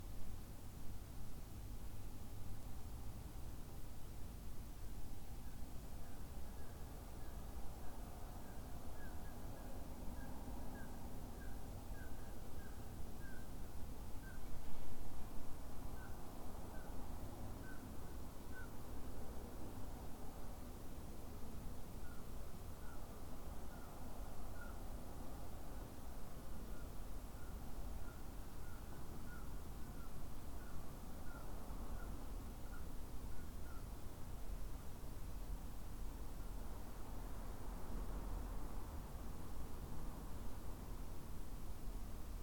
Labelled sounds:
Common Scoter (Melanitta nigra)
- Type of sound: flight call, nocturnal flight call
- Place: Great Britain (near Skelmanthorpe), West Yorkshire, England, United Kingdom
- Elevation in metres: 160
- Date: 2021-04-07 23:47